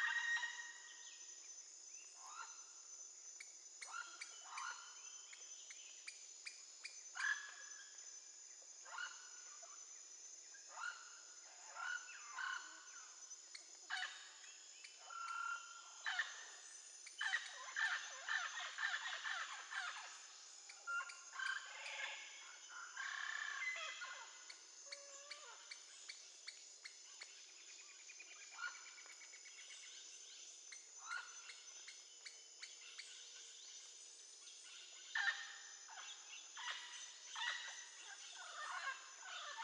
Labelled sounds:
Southern Mealy Amazon (Amazona farinosa)